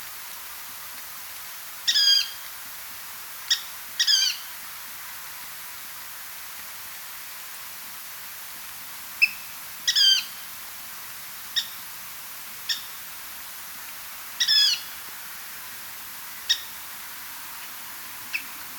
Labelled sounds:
Water Rail (Rallus aquaticus)
- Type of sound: call
- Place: Zagreb, City of Zagreb, Croatia
- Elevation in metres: 110
- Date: 2022-12-11 12:35
- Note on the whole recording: XC767386